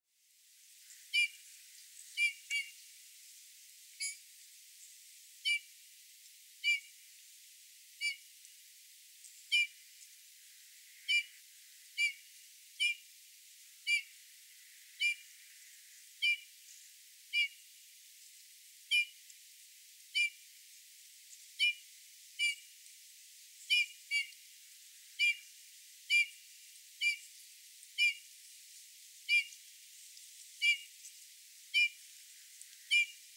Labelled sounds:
Eurasian Bullfinch (Pyrrhula pyrrhula)
- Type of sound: call
- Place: Lümanda vald, Saaremaa, Estonia
- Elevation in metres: 0
- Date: 2017-10-27 14:13
- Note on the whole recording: Amplified Recorded from webcam Beaver (Kobras), Lümanda vald, Saaremaa, Estonia